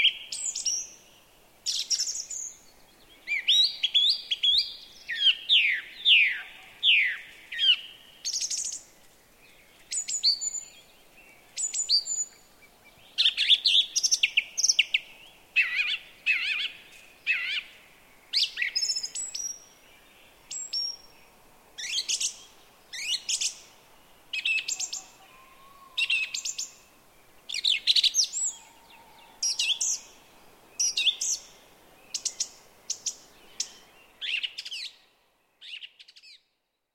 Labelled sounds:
Song Thrush (Turdus philomelos)
- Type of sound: song